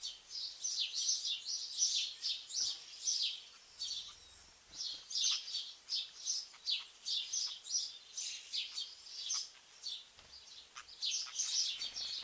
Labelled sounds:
House Sparrow (Passer domesticus)